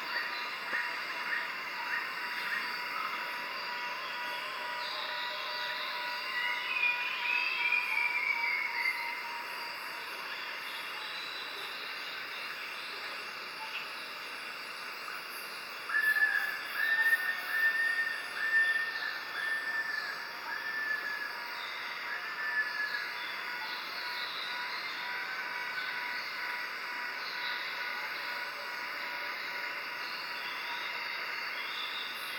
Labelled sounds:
Sunda Frogmouth (Batrachostomus cornutus)
- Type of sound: call